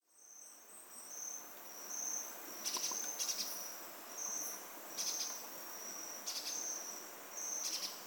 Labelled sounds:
Bornean Spiderhunter (Arachnothera everetti)
- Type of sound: call
- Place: Seribu Riam, Murung Raya, Central Kalimantan, Indonesia
- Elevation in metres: 850
- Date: 2014-02-15 16:30